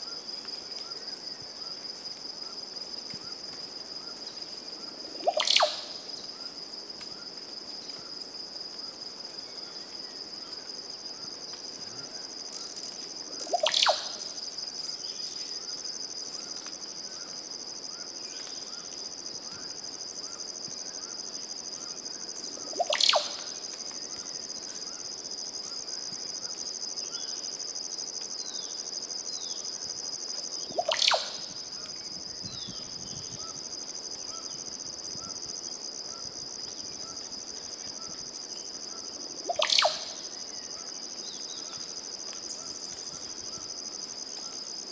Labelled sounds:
Russet-backed Oropendola (Psarocolius angustifrons)
- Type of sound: song